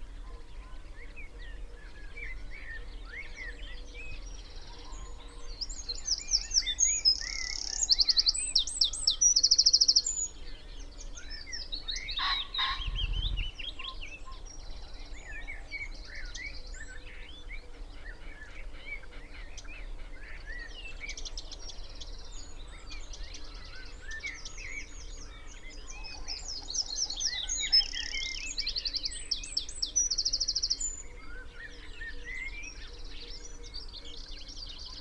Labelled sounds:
Eurasian Wren (Troglodytes troglodytes)
- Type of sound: song